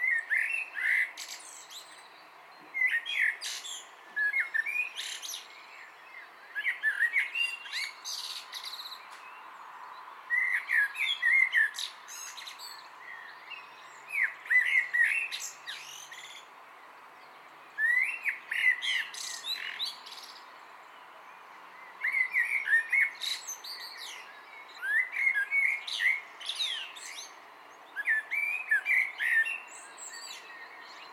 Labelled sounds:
Common Blackbird (Turdus merula)
- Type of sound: song